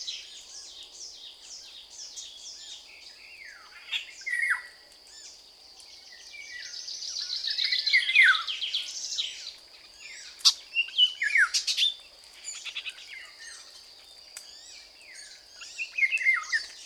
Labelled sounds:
Eurasian Golden Oriole (Oriolus oriolus)